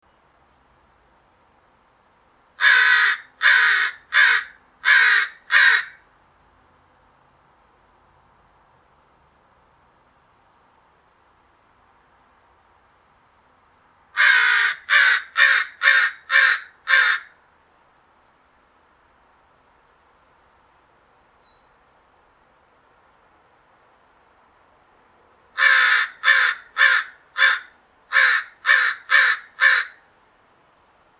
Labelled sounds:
American Crow (Corvus brachyrhynchos)
- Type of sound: call
- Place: 2310 North Wygant Street, North Portland, Multnomah County, Oregon, United States
- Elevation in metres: 60
- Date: 2018-07-10 16:45